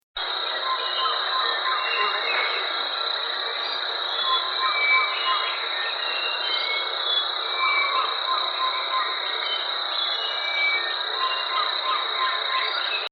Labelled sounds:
White-spotted Flufftail (Sarothrura pulchra)
- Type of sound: call
- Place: Buhoma1, Bwindi Impenetrable Forest, Uganda
- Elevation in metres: 1481
- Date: 2010-06-14 08:30
- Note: calling from valley below main trail